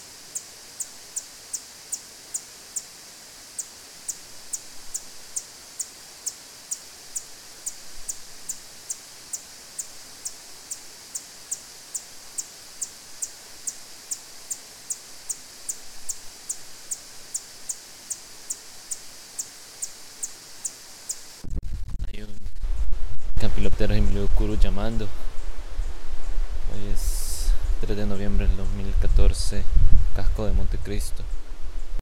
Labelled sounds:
Violet Sabrewing (Campylopterus hemileucurus)
- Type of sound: call